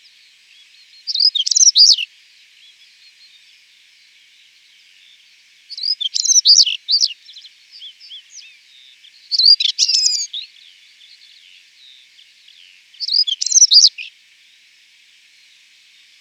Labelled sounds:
European Stonechat (Saxicola rubicola)
- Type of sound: song